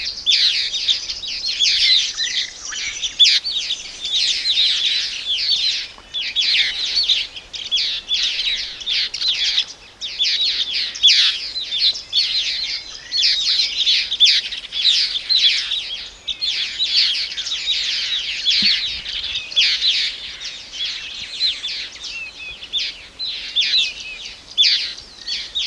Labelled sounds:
South African Cliff Swallow (Petrochelidon spilodera)